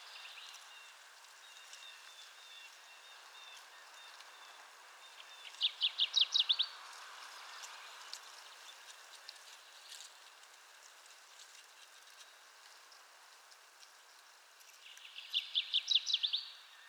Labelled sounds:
Kirtland's Warbler (Setophaga kirtlandii)
- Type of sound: song